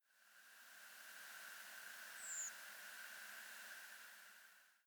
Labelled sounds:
Redwing (Turdus iliacus)
- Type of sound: nocturnal flight call
- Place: Tychy Hetmańska (near Tychy), Tychy, śląskie, Poland
- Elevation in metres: 260
- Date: 2019-11-21 21:56
- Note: Nocturnal recording in the city, high pass filter 3000 Hz 12 dB, ZOOM H1n